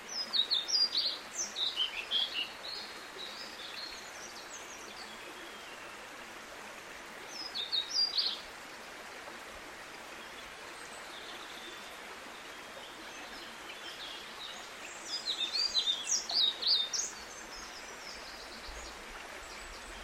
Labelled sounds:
European Pied Flycatcher (Ficedula hypoleuca)
- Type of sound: song